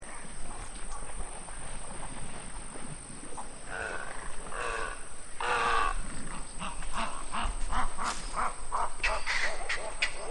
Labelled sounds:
Agami Heron (Agamia agami)
- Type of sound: flight call
- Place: Pantanal Wildlife Center, MT, Brazil
- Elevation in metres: 110
- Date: 2011-09-02 08:47
- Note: Guttural croaks from bird flying over to perch atop riverside trees. Habitat is gallery forest surrounded by tropical deciduous woodland